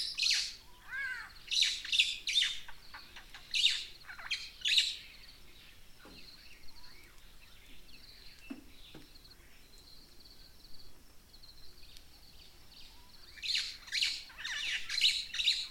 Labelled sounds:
Rüppell's Starling (Lamprotornis purpuroptera)
- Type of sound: dawn song